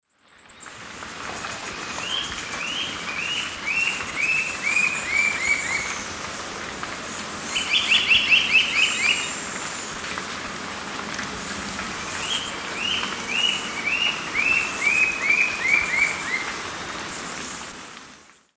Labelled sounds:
Brown-billed Scythebill (Campylorhamphus pusillus)
- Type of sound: songs
- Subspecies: pusillus
- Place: Morona-Santiago: mid Gualaceo-Limón road, Ecuador
- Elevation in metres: 2250
- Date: 1997-12-20